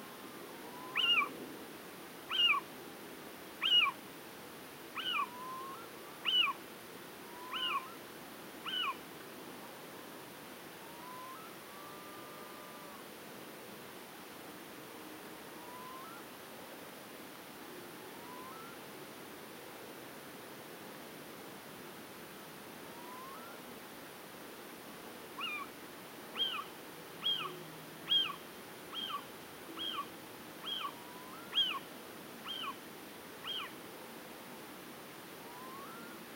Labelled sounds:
Little Owl (Athene noctua)
- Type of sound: call